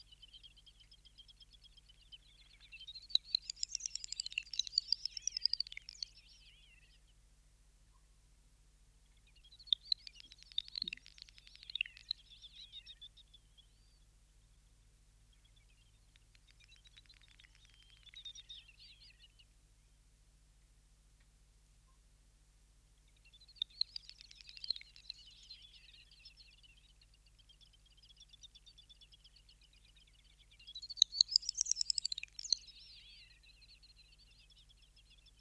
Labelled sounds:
Great Snipe (Gallinago media)